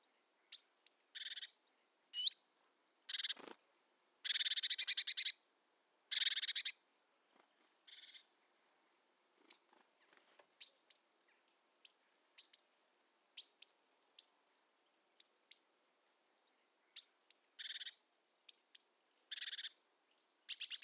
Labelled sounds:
Great Tit (Parus major)
- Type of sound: alarm call, call, song
- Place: Underhill Farm, Peak National Park, Staffordshire, England, United Kingdom
- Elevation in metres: 340
- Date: 2018-08-30 10:00